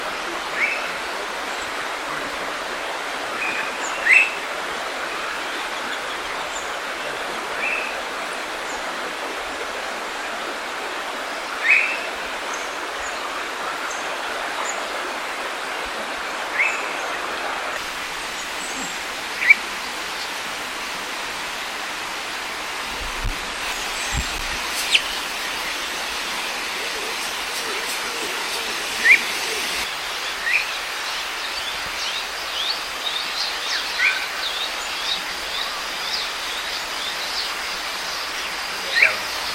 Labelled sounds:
Wetar Figbird (Sphecotheres hypoleucus)
- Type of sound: call
- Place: Wetar Island, Indonesia
- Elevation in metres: 190
- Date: 2014-10-11 09:00